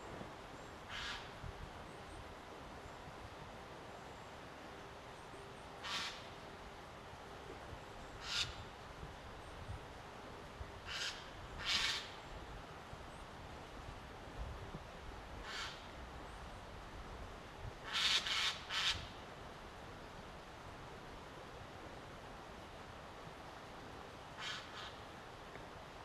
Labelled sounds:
Eurasian Jay (Garrulus glandarius)
- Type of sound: call
- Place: Lypa, Dolyns'kyi district, Ivano-Frankivsk Oblast, Ukraine
- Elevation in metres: 700
- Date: 2022-11-12 16:30